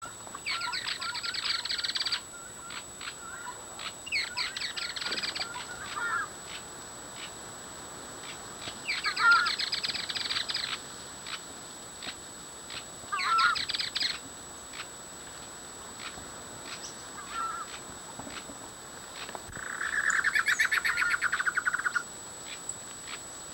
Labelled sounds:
Chotoy Spinetail (Schoeniophylax phryganophilus)
- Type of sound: call, duet, song, duet song
- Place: Reserva Biológica do Mato Grande - Arroio Grande, Rio Grande do Sul, Brazil
- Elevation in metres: 0
- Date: 2008-05-17 09:53